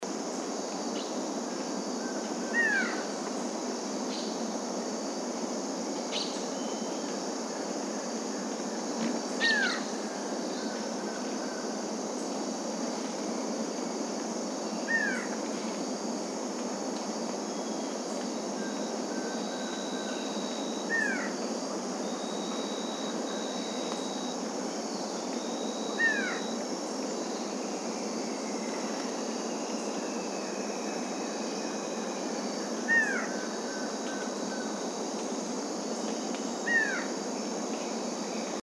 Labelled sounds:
Plain-winged Antshrike (Thamnophilus schistaceus)
- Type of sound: call
- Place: Pousada Rio Azul, PA, Brazil
- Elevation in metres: 190
- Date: 2008-05-17 05:48